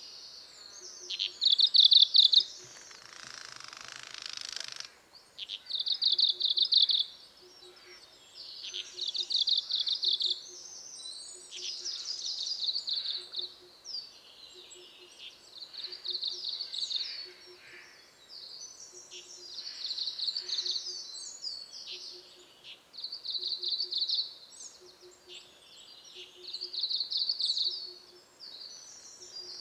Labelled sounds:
Japanese Leaf Warbler (Phylloscopus xanthodryas)